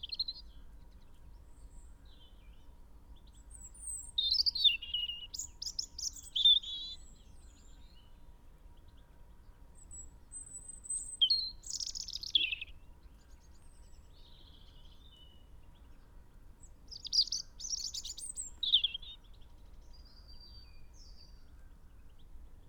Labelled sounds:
European Robin (Erithacus rubecula)
- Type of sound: song